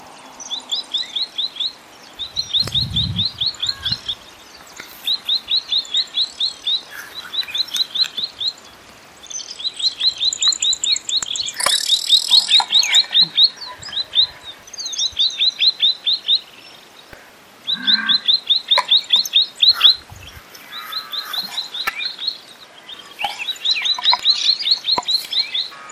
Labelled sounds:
Masked Gnatcatcher (Polioptila dumicola)
- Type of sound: song
- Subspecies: dumicola
- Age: adult
- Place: Parque Estadual do Esphinillo Barra do Quaraí, Brazil
- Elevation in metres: 70
- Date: 2021-11-03 10:01